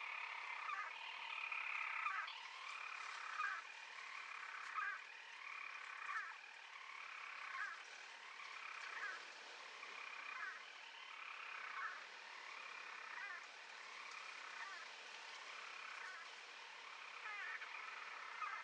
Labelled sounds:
European Storm Petrel (Hydrobates pelagicus)